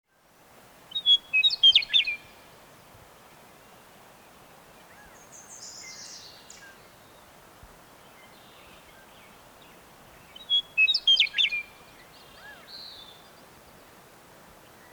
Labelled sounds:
Western Meadowlark (Sturnella neglecta)
- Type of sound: song
- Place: Princeton, Harney County, Oregon, United States
- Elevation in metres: 1300
- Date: 1991-06-08 07:30